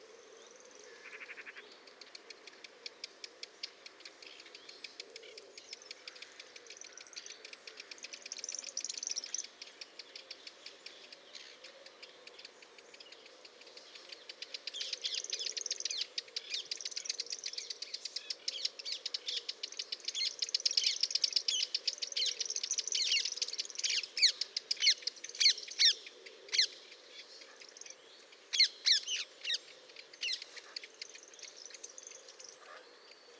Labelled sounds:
Common Grasshopper Warbler (Locustella naevia)
- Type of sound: "pik", "tek", flight call
- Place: Gif-sur-Yvette, Essonne, Île-de-France, France
- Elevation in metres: 70
- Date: 2020-07-26 06:00